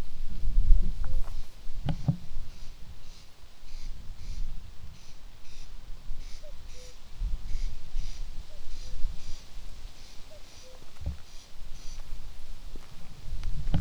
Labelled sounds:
Corn Crake (Crex crex)
- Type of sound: song
- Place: Braunschweig, Niedersachsen, Germany
- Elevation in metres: 70
- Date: 2020-05-16 8:26